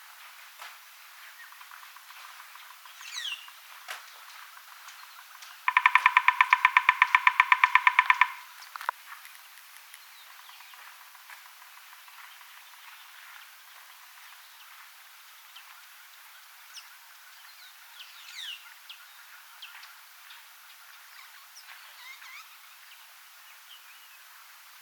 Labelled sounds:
Bearded Woodpecker (Chloropicus namaquus)
- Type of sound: drumming